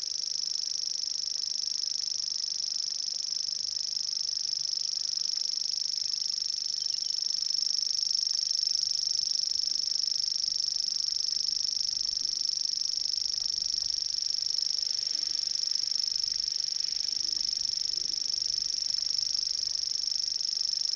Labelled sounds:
Common Grasshopper Warbler (Locustella naevia)
- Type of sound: song